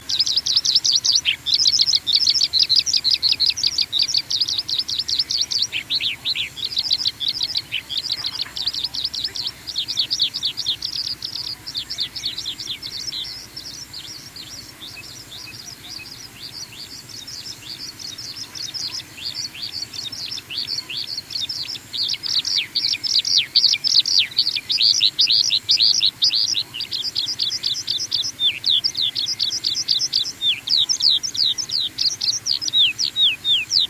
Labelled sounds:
Oriental Skylark (Alauda gulgula)
- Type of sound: call
- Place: Chiang Dao Paddies, Chiang Dao, Chang Wat Chiang Mai, Thailand
- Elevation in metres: 380
- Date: 2008-04-06 07:00